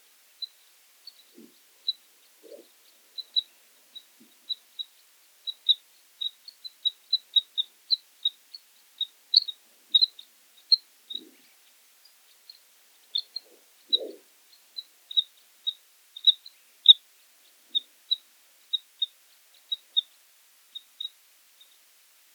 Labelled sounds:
Red Crossbill (Loxia curvirostra)
- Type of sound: flight call
- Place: Gmina Krynica-Zdrój (near Krynica-Zdrój), nowosądecki, Małopolskie, Poland
- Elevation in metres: 850
- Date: 2021-04-02 08:30